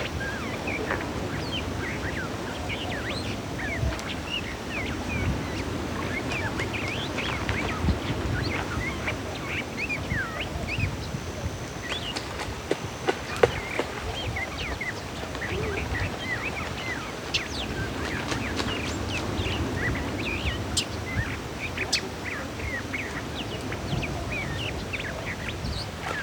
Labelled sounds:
Grey Thrasher (Toxostoma cinereum)
- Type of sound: song